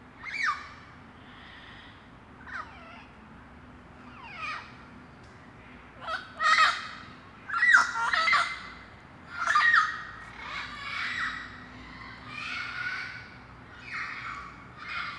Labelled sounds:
Yellow-headed Amazon (Amazona oratrix)
- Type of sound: call